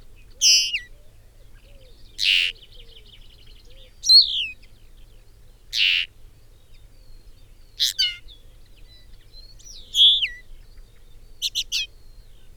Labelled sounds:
Common Linnet (Linaria cannabina)
- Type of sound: song